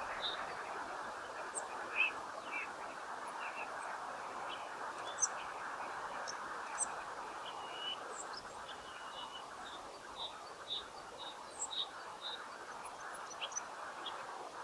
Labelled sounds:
Semicollared Flycatcher (Ficedula semitorquata)